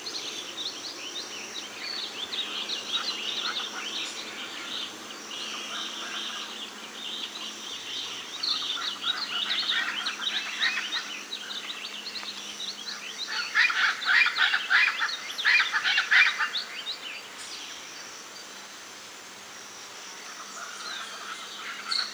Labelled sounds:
East Brazilian Chachalaca (Ortalis araucuan)
- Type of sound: duet